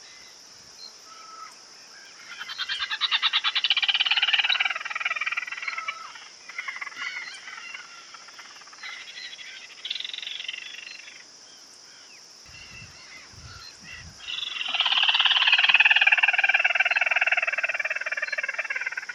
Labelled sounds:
Grey-breasted Crake (Laterallus exilis)
- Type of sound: song
- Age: adult
- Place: Campestre de Goiás, Campestre de Goiás, Goiás, Brazil
- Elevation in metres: 650
- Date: 2020-01-04 8:18